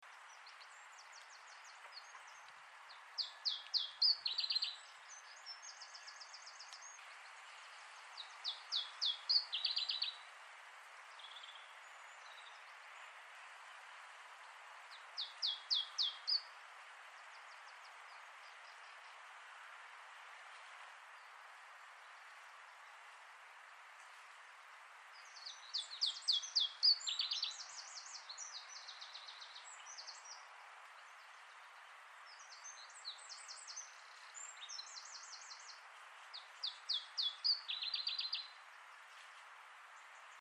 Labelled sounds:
Iberian Chiffchaff (Phylloscopus ibericus)
- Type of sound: song
- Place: Sete Fontes, São Victor (near Braga) Braga, Portugal
- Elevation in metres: 220
- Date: 2017-03-17 10:10